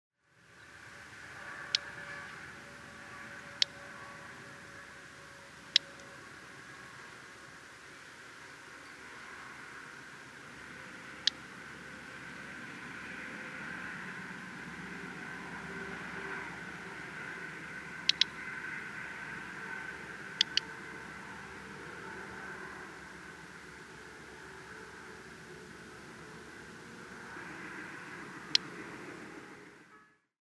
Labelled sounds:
Desert Wheatear (Oenanthe deserti)
- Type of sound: call
- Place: Semi-desert west of Golmud, Qinghai, China
- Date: 2019-07-18 09:30
- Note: Call of a male bird